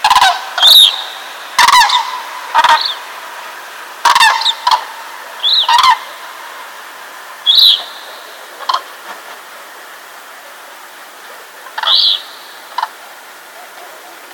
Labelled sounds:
Common Crane (Grus grus)
- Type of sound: nocturnal flight call